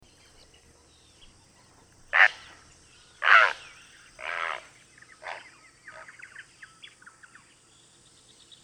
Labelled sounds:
Cocoi Heron (Ardea cocoi)
- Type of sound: call
- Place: Porto Jofre, Mato Grosso, Brazil
- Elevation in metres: 110
- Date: 2012-10-15 05:50
- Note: calls from an adult bird flushing from the edge of a marsh